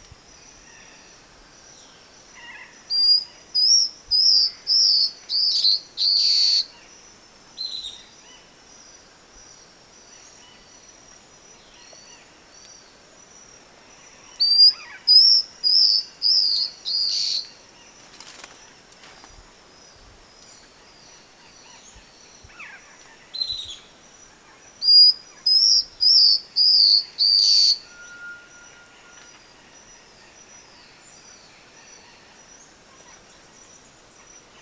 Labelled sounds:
Scaled Antbird (Drymophila squamata)